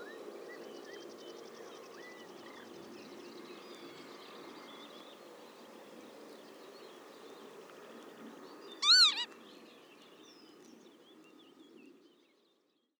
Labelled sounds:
Northern Lapwing (Vanellus vanellus)
- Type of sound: call